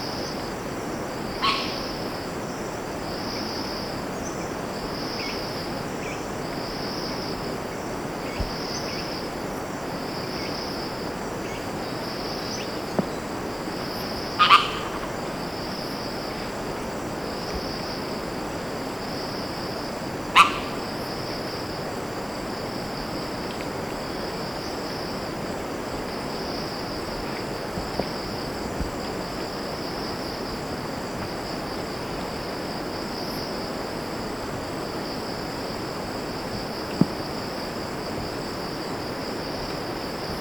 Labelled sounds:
Halmahera Paradise-crow (Lycocorax pyrrhopterus)
- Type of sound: call